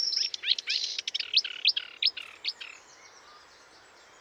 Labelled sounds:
Marsh Warbler (Acrocephalus palustris)
- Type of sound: deep song, song
- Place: Gif-sur-Yvette, Essonne, Île-de-France, France
- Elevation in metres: 60
- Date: 2020-05-21 09:00